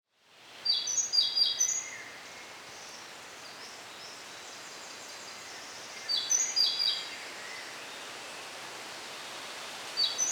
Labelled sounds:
Great Tit (Parus major)
- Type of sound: song
- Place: Chammaz Kola, Nur, Mazandaran Province, Iran
- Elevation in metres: 0
- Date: 2022-04-21 11:00